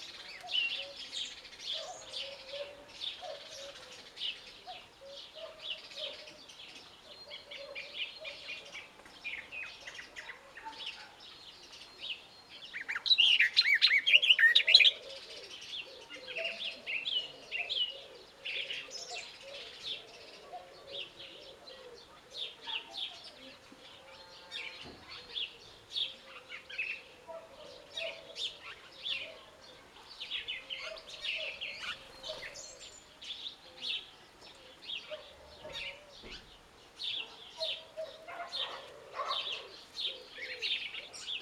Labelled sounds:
Song Thrush (Turdus philomelos)
- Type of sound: song